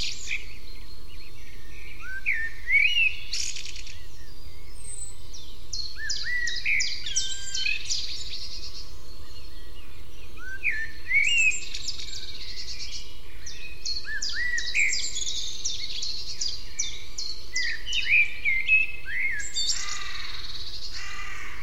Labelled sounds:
Common Blackbird (Turdus merula)